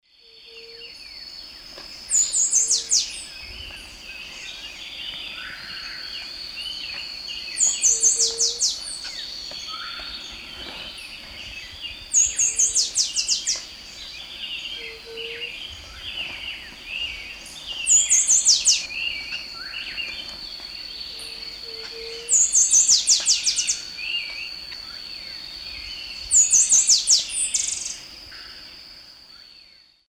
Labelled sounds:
Black-capped Sparrow (Arremon abeillei)
- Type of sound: song
- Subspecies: abeillei
- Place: Loja: Macará-Zapotillo road, Ecuador
- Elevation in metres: 500